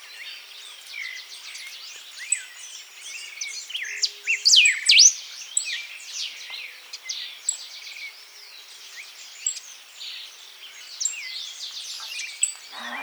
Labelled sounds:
Saffron Finch (Sicalis flaveola)
- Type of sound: song